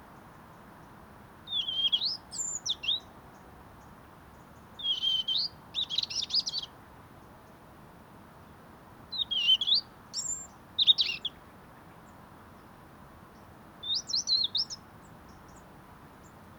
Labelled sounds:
European Robin (Erithacus rubecula)